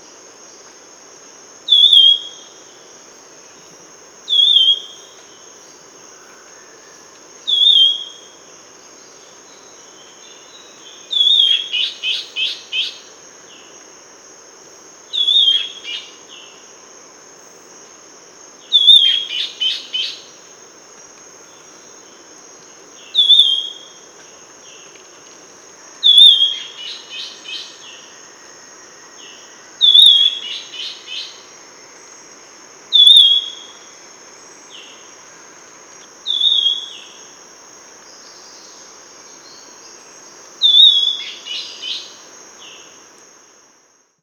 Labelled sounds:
Bornean Black-capped Babbler (Pellorneum capistratoides)